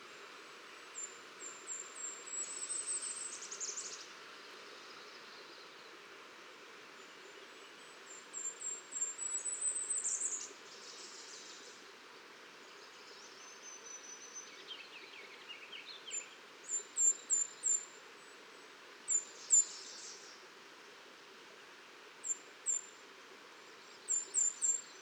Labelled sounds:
Golden-crowned Kinglet (Regulus satrapa)
- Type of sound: song
- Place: John Prince Research Forest, Canada
- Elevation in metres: 750
- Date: 2022-05-13 06:30